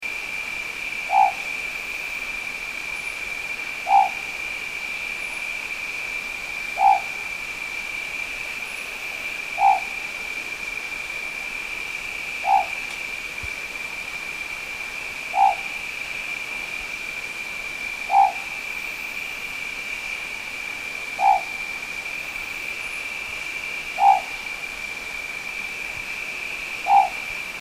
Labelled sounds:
Long-whiskered Owlet (Xenoglaux loweryi)
- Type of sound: song
- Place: Abra Patricia, Peru
- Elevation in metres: 2300
- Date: 2011-09-11